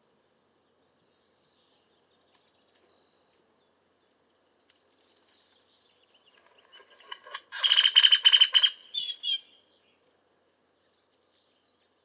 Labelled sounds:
Great-tailed Grackle (Quiscalus mexicanus)